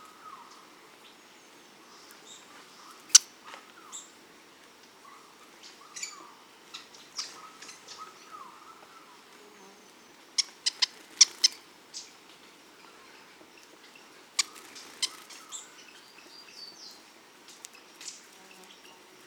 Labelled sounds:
Oustalet's Tyrannulet (Phylloscartes oustaleti)
- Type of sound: call